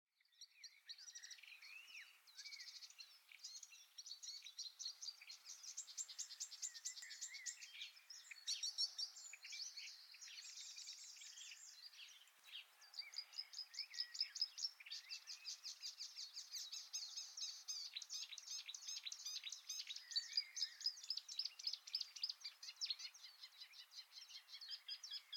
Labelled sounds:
Marsh Warbler (Acrocephalus palustris)
- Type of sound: song
- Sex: male
- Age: adult
- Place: Rendsburg-Eckernförde (near Strande), Schleswig-Holstein, Germany
- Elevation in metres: 0
- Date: 2021-05-31 05:30